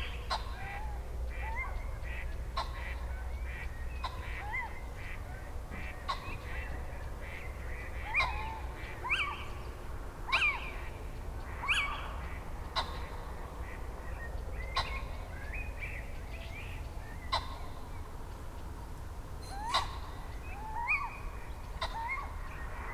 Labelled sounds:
Little Owl (Athene noctua)
- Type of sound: call